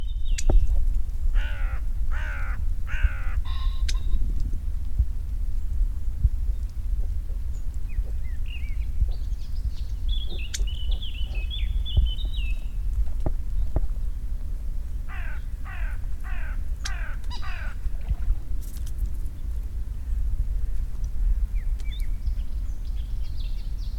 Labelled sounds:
Savi's Warbler (Locustella luscinioides)
- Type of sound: call
- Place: Tesa di Martignana Po Cremona, Italy
- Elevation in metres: 28
- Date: 2011-03-29 07:45